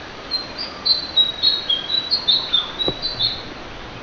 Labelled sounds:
Andaman Bulbul (Brachypodius fuscoflavescens)
- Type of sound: song
- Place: Manipur NP (aka Mt Harriet) - along road to summit, India
- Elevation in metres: 360
- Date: 2022-03-14 09:33